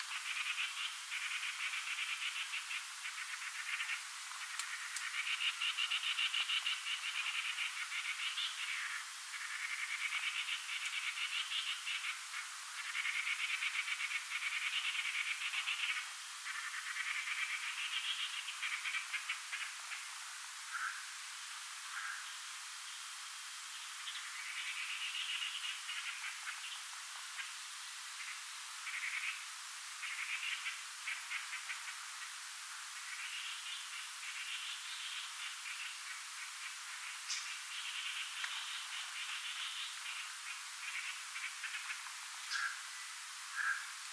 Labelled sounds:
Dark Batis (Batis crypta)
- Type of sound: call
- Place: Dibililo camp, Mafwemiro forest, Mpwapwa, Dodoma Region, Tanzania
- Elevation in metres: 1972
- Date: 2019-06-03 18:08